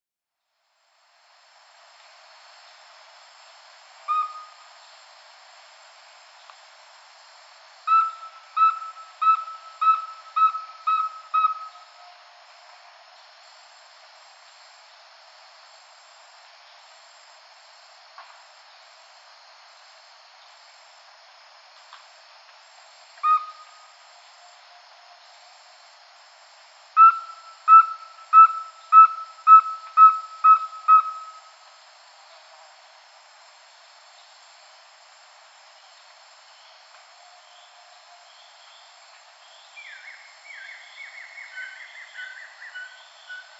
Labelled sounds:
Rusty-belted Tapaculo (Liosceles thoracicus)
- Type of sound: song
- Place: Pantiacolla Lodge, Madre de Dios, Peru
- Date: 2009-07-27 15:00
- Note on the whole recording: ID certainty 100%. (Archiv. tape 545 side A track 87 seq. A)